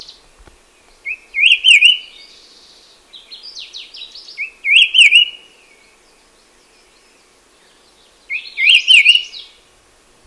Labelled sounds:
Elliot's Laughingthrush (Trochalopteron elliotii)
- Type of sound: song
- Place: Foping Nature Reserve, Qinling Mountains, Shaanxi, China
- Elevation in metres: 1600
- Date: 2015-05-27 08:30